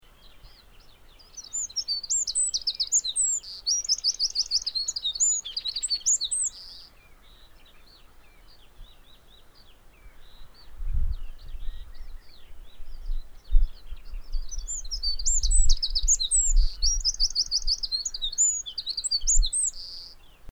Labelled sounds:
Eurasian Wren (Troglodytes troglodytes)
- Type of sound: song
- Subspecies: fridariensis
- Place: Fair Isle, Shetland Islands, Scotland, United Kingdom
- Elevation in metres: 20
- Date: 2022-05-15 06:00